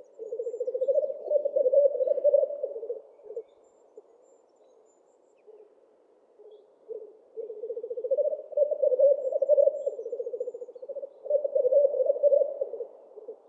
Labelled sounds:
Black Grouse (Lyrurus tetrix)
- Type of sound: display lekking